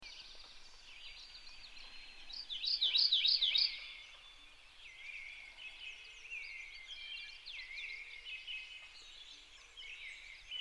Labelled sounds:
Mourning Warbler (Geothlypis philadelphia)
- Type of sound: song
- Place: Lavell Township (near Zim), St. Louis County, Minnesota, United States
- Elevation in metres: 400
- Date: 2021-06-18 05:02